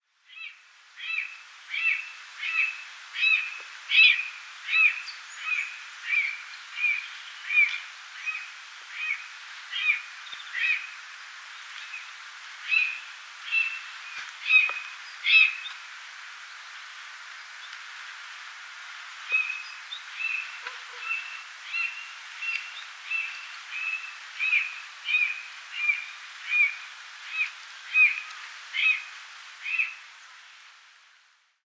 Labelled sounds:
Middle Spotted Woodpecker (Dendrocoptes medius)
- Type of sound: song
- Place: Vorarlberger Rheindelta, Austria
- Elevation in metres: 400
- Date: 2018-02-03 10:30
- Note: area Rheindeltahaus